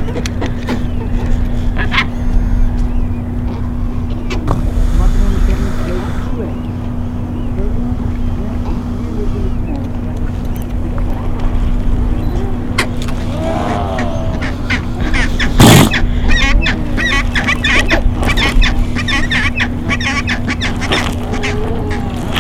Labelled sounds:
Chinstrap Penguin (Pygoscelis antarcticus)